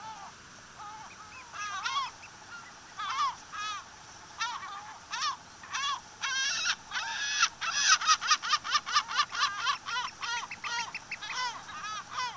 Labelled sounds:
Lesser Black-backed Gull (Larus fuscus)
- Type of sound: nocturnal flight call
- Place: Ballycotton, County Cork, Ireland
- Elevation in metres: 0
- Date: 2022-07-27 07:00